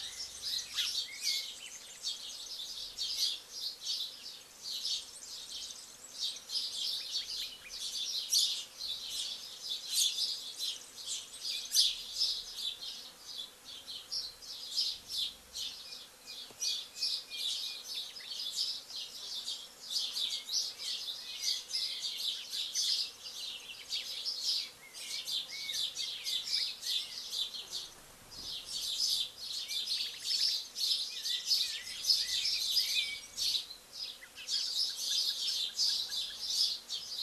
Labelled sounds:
House Sparrow (Passer domesticus)